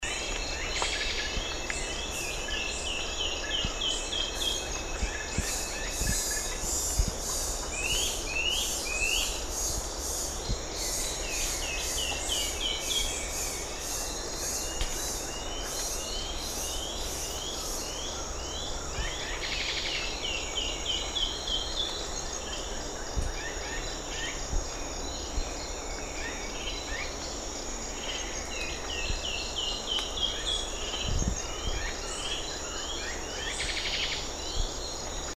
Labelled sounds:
Long-winged Antwren (Myrmotherula longipennis)
- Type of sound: song
- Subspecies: paraensis
- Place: Itaituba, Para, Brazil
- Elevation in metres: 180
- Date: 2012-10-01 09:00